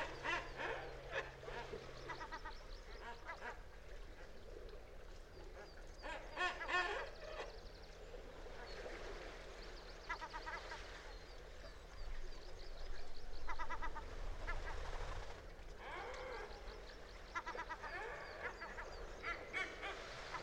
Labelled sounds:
Common Murre (Uria aalge)
- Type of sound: call